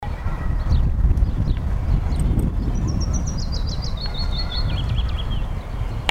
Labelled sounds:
Willow Warbler (Phylloscopus trochilus)
- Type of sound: song
- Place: Sint-Niklaas, Oost-Vlaanderen, Vlaams Gewest, Belgium
- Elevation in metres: 20
- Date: 2015-04-14 18:00